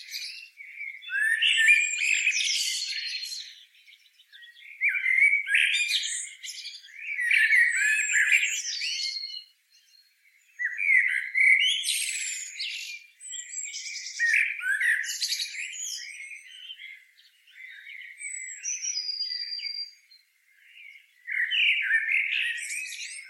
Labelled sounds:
Common Blackbird (Turdus merula)
- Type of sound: song